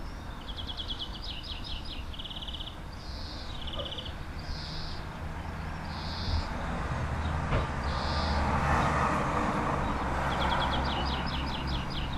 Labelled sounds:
European Greenfinch (Chloris chloris)
- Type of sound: song